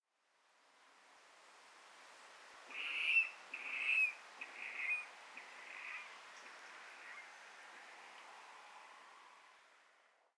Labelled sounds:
Water Rail (Rallus aquaticus)
- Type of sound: song
- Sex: male
- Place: De Cocksdorp, Texel, Noord-Holland, Netherlands
- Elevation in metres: 0
- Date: 2016-10-17 11:24